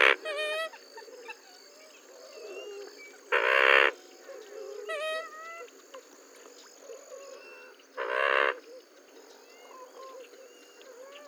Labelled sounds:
American Coot (Fulica americana)
- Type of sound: call